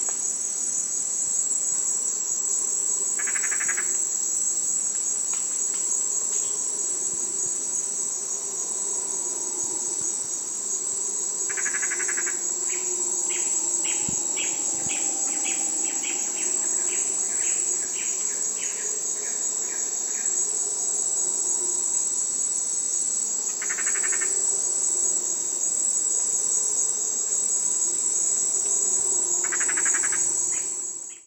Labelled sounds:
Grey Antbird (Cercomacra cinerascens)